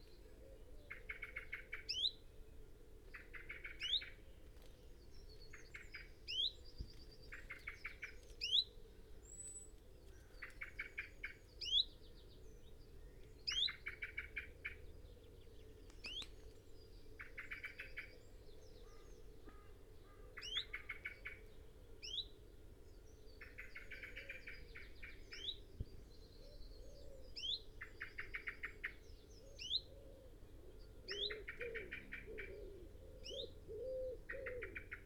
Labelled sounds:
Common Chiffchaff (Phylloscopus collybita)
- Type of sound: call